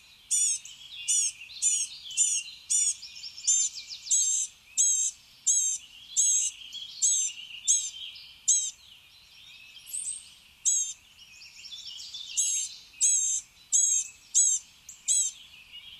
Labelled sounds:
Blue-grey Gnatcatcher (Polioptila caerulea)
- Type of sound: song